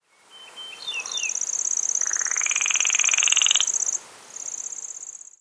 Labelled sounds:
Baillon's Crake (Zapornia pusilla)
- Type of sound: song
- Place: Tunka wetlands, Tunkinsky District, Buryatia, Russian Federation
- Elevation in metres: 750
- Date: 2019-06-08 23:00